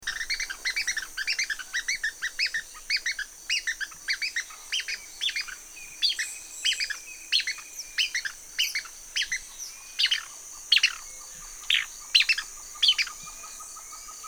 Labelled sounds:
Golden-winged Tody-Flycatcher (Poecilotriccus calopterus)
- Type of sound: call, song
- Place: El Para, east of Archidona, Napo, Ecuador
- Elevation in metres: 750
- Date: 2011-01-24 11:00
- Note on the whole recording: agitated calls and song in response to playback